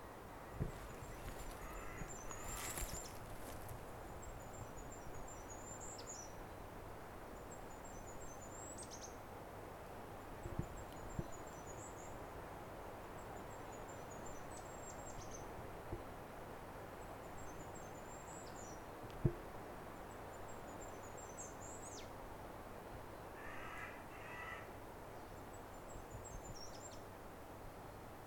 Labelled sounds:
Goldcrest (Regulus regulus)